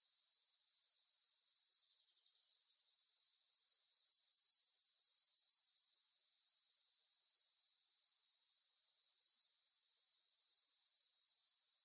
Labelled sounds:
Common Firecrest (Regulus ignicapilla)
- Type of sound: call